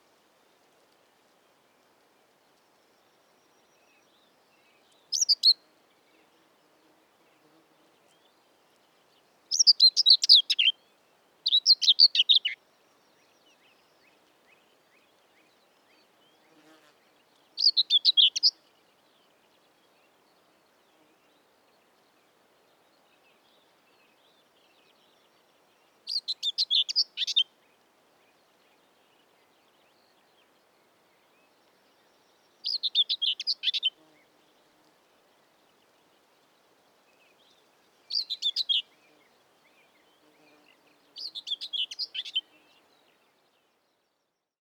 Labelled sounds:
Common Whitethroat (Curruca communis)
- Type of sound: song